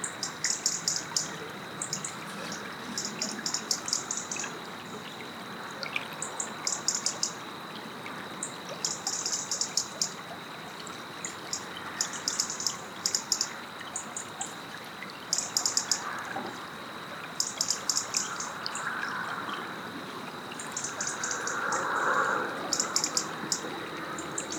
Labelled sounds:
European Robin (Erithacus rubecula)
- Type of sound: call